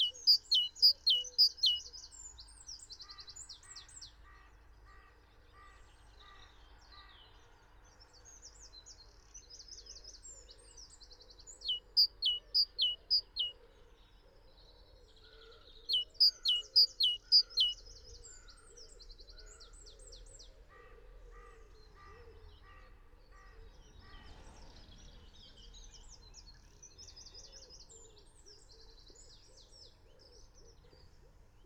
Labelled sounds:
Great Tit (Parus major)
- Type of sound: song